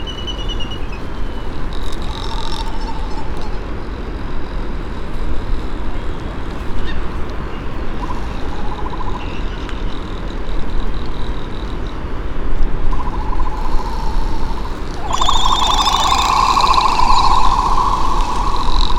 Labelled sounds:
Great Frigatebird (Fregata minor)